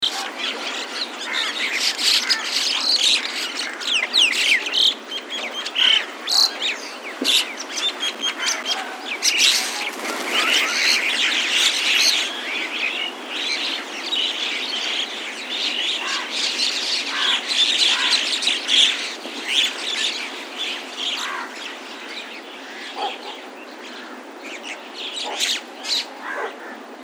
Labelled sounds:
Bank Myna (Acridotheres ginginianus)
- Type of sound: call, flight call
- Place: New Delhi (approx location, near airport), India
- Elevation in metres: 240
- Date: 2013-01-19 17:00